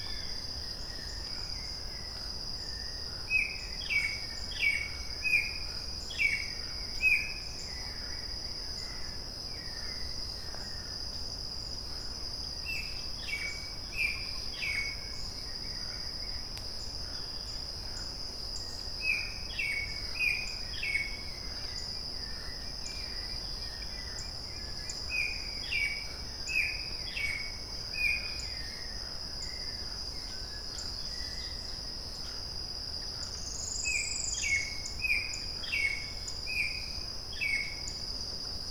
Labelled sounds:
Red-crowned Ant Tanager (Habia rubica)
- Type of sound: song